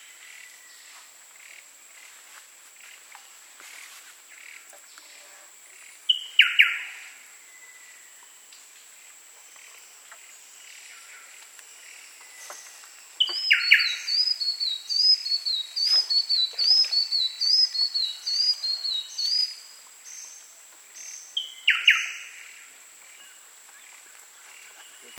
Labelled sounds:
Tropical Gnatcatcher (Polioptila plumbea)